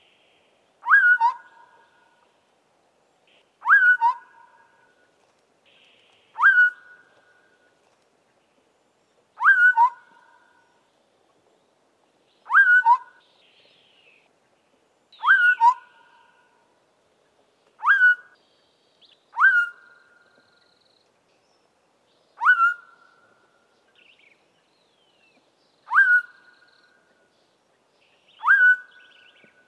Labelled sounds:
Southern Boubou (Laniarius ferrugineus)
- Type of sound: duet
- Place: Makana Local Municipality (near Makhanda), Western District, Eastern Cape, South Africa
- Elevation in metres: 300
- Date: 2022-03-26 10:30